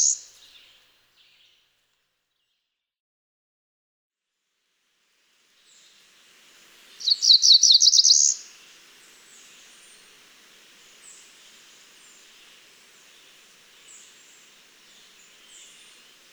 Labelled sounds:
Cerulean Warbler (Setophaga cerulea)
- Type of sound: song